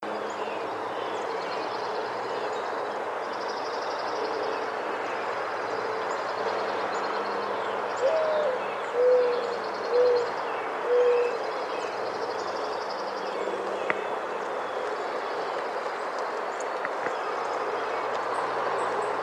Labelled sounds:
Mourning Dove (Zenaida macroura)
- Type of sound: call
- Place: HOME/BACKYARD - 43 Wildwood Ave, Greenfield, MA, United States
- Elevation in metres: 670
- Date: 2011-04-12